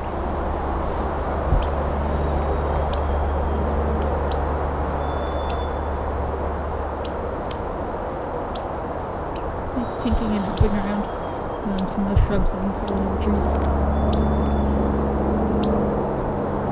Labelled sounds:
White-throated Sparrow (Zonotrichia albicollis)
- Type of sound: song